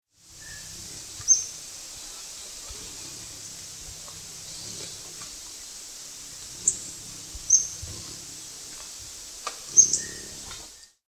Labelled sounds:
Sword-billed Hummingbird (Ensifera ensifera)
- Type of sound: call
- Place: RNA El Colibrí del Sol, Páramo de Frontino, Antioquia, Colombia
- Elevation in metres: 3150
- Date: 2011-02-07 09:30